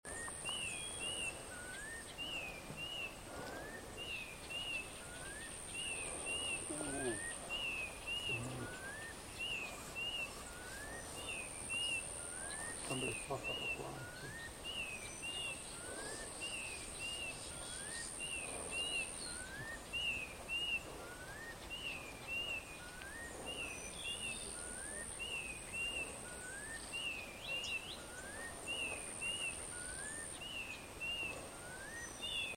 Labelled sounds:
Oriole Warbler (Hypergerus atriceps)
- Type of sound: song
- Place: Mole NP, Kintampo South, Brong Ahafo, Ghana
- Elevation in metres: 120
- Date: 2014-04-02 08:30